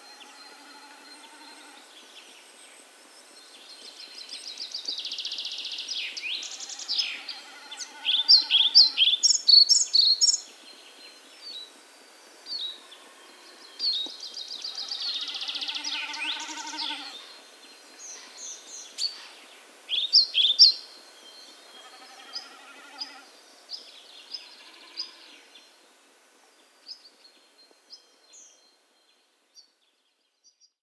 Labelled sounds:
European Pied Flycatcher (Ficedula hypoleuca)